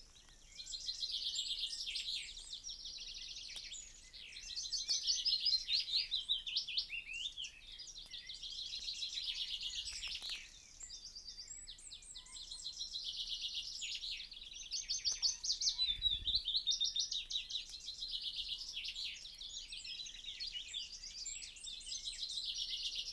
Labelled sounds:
Common Chaffinch (Fringilla coelebs)
- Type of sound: song